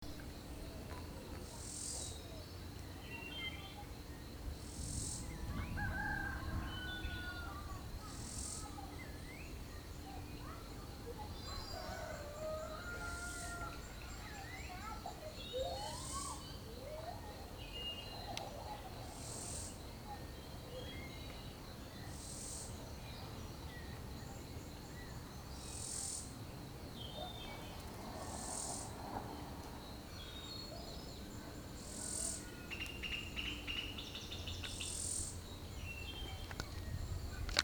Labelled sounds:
Crescent-chested Warbler (Oreothlypis superciliosa)
- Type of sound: song
- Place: Montaña de Izopo, Francisco Morazán, Honduras
- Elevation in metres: 1600
- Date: 2016-05-05 17:00